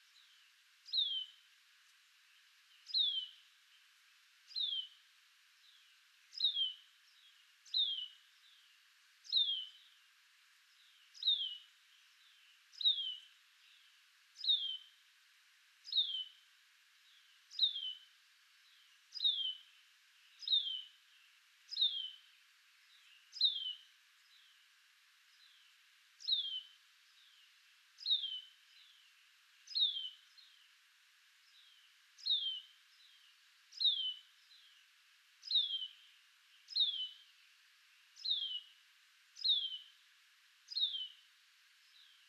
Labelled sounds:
Hutton's Vireo (Vireo huttoni)